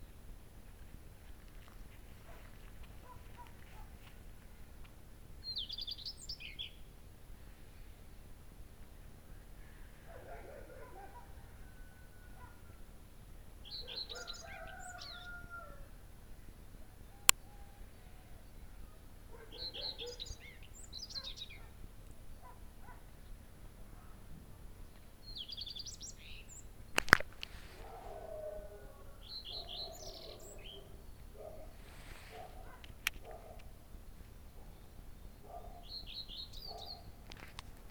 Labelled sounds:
Common Redstart (Phoenicurus phoenicurus)
- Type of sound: song